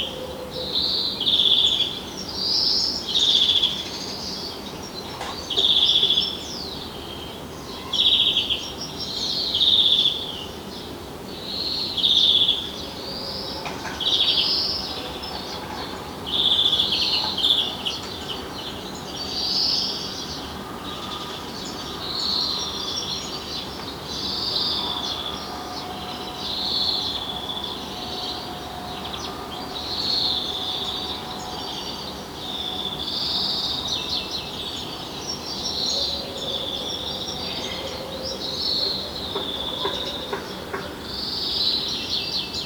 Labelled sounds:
European Greenfinch (Chloris chloris)
- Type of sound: song